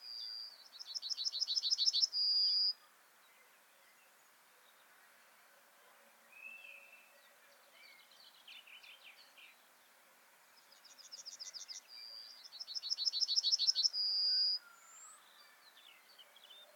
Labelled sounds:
Yellowhammer (Emberiza citrinella)
- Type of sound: song